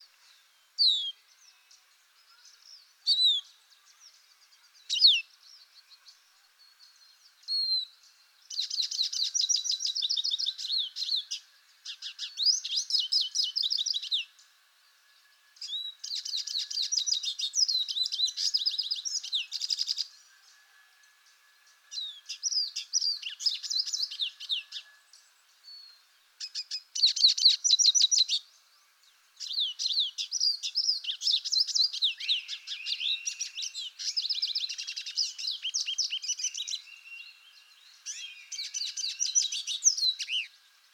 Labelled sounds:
Lesser Goldfinch (Spinus psaltria)
- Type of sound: song
- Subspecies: psaltria
- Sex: male
- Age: adult
- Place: Sierra Morelos, Toluca, Estado de México, Mexico
- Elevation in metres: 2700
- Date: 2022-10-06 09:51
- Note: human whistling in BG